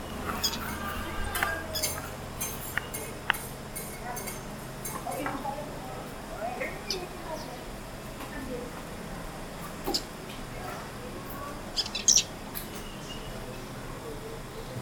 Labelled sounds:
Bornean Swiftlet (Collocalia dodgei)
- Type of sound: call
- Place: Gunung Alab Sabah, Malaysia
- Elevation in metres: 2000
- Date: 2018-05-08 10:00